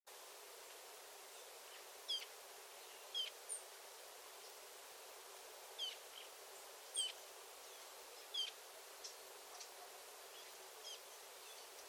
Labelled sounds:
Eurasian Blackcap (Sylvia atricapilla)
- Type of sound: call
- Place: parque del alamillo, sevilla, andalucía, Spain
- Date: 2015-11-22